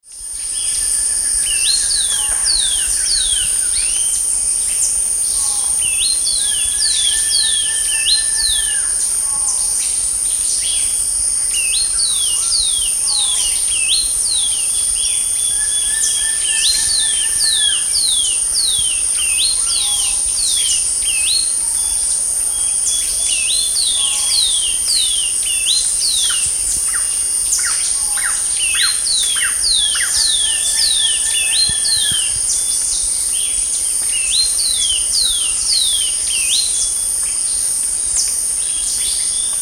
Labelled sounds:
White-winged Shrike-Tanager (Lanio versicolor)
- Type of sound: song
- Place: Amazon Manu Lodge, Madre de Dios, Peru
- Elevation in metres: 260
- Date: 2011-09-28 14:37